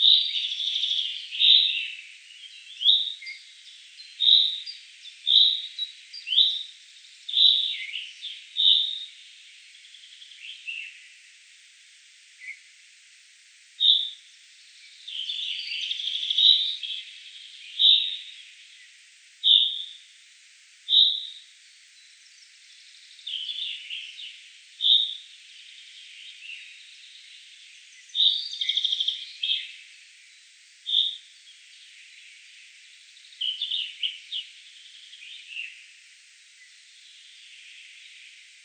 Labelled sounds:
Common Chaffinch (Fringilla coelebs)